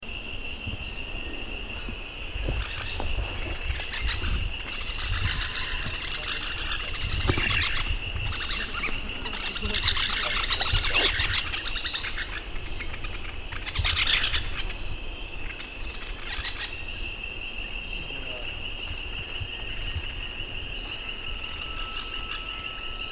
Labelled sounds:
Yellow-billed Nunbird (Monasa flavirostris)
- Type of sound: song
- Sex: female, male
- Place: Rio Branco, Acre, Brazil
- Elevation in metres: 170
- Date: 2013-10-10 10:30